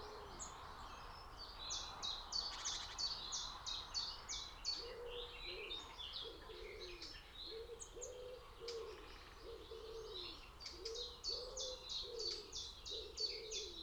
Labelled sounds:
Common Chiffchaff (Phylloscopus collybita)
- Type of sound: song